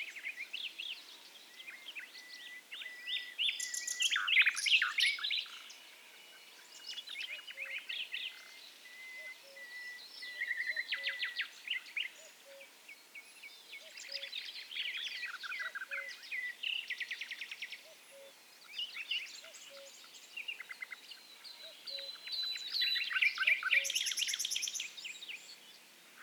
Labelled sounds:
Common Nightingale (Luscinia megarhynchos)
- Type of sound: song